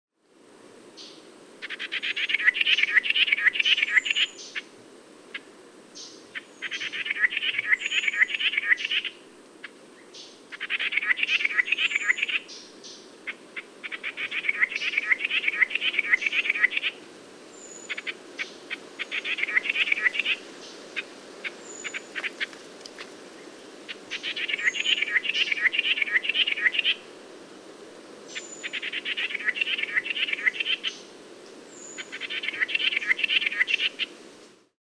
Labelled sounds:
Cape Batis (Batis capensis)
- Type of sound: call
- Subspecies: sola
- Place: Chowo forest, Nyika NP, Zambia
- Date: 2017-12-09 09:00